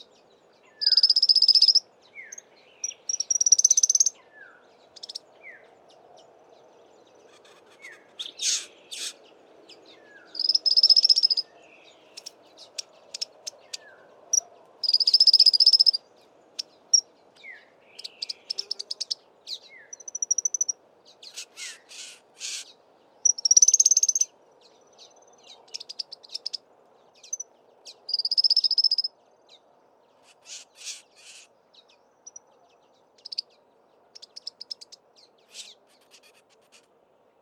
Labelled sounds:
African Firefinch (Lagonosticta rubricata)
- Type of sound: song
- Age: adult
- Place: Makana Local Municipality (near Grahamstown), Western District, Eastern Cape, South Africa
- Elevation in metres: 440
- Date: 2021-05-08 07:30
- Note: A small flock of firefinches were singing from a thick bush after being flushed from grasslands near a stream in autumn